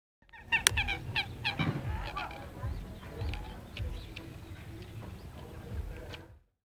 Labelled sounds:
Common Gallinule (Gallinula galeata)
- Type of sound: song
- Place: Lagoa do finado Armando Machado, localizada entre o Alto Humaitá e Alto Fonseca no centro de Pão de Açúcar -Alagoas-Brasil., Brazil
- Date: 2012-03-13 07:13
- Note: Gravado na lagoa do finado Armando Machado, localizada entre o Alto Humaitá e Alto Fonseca no centro de Pão de Açúcar -Alagoas-Brasil